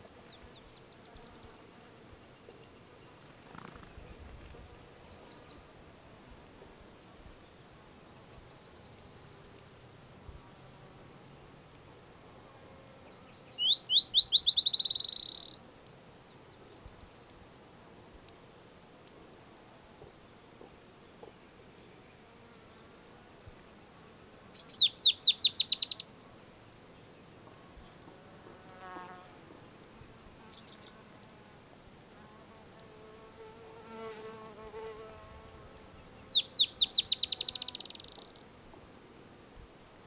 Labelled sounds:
Black-chinned Sparrow (Spizella atrogularis)
- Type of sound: song